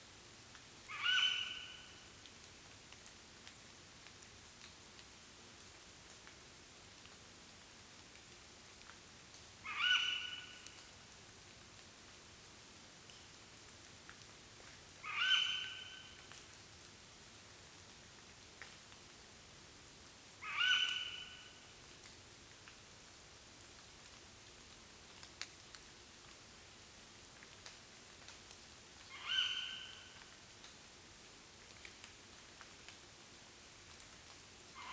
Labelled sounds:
Tawny Owl (Strix aluco)